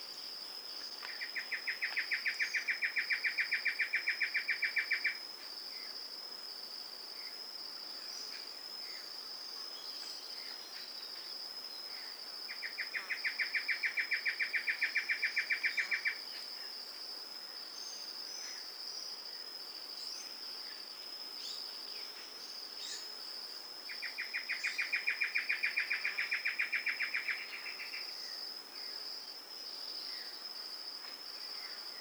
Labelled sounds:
Black-hooded Antwren (Formicivora erythronotos)
- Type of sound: song